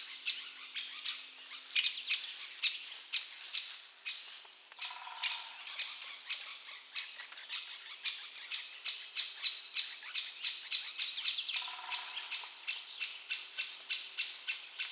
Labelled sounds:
Great Spotted Woodpecker (Dendrocopos major)